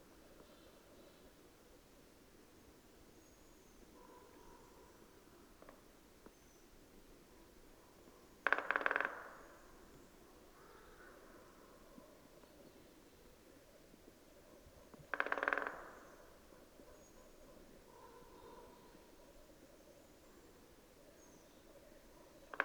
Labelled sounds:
Great Spotted Woodpecker (Dendrocopos major)
- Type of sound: drumming